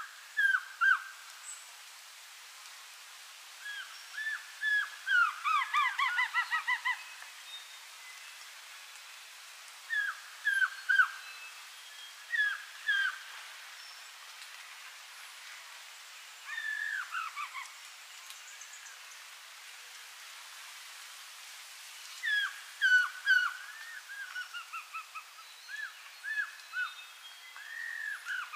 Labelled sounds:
Collared Trogon (Trogon collaris)